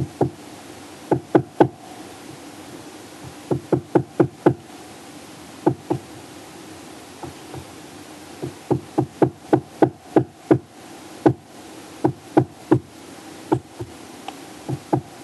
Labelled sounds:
Black Woodpecker (Dryocopus martius)
- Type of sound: drumming